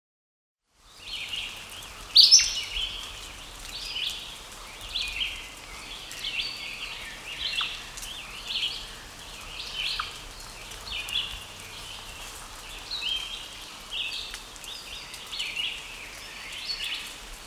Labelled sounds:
Acadian Flycatcher (Empidonax virescens)
- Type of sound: song
- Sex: male
- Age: adult
- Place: Lambton Heritage Forest, Lambton County, Ontario, Canada
- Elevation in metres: 180
- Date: 2020-06-09 11:35